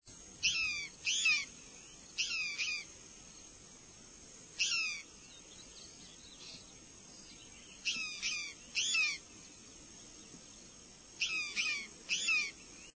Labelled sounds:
Brown Jay (Psilorhinus morio)
- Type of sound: call
- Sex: female, male
- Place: CATIE Jardín Botánico (selva), Costa Rica
- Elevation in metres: 600
- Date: 1987-06-07 08:30
- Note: Group calls of about 7 jays